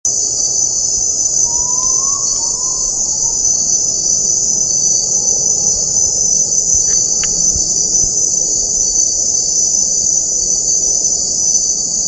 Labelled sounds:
Common Potoo (Nyctibius griseus)
- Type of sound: song
- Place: Puntarenas, Costa Rica
- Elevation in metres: 10
- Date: 2014-02-11 11:30